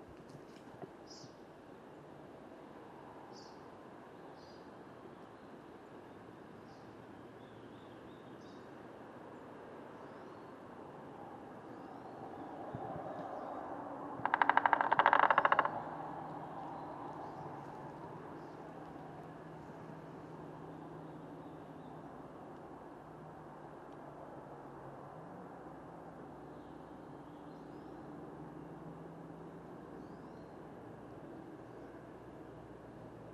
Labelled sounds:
American Three-toed Woodpecker (Picoides dorsalis)